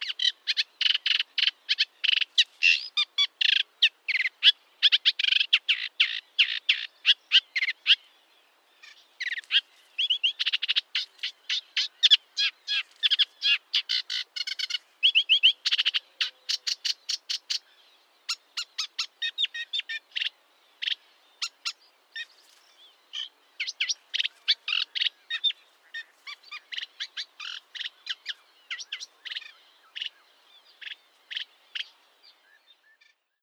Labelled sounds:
Eurasian Reed Warbler (Acrocephalus scirpaceus)
- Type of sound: song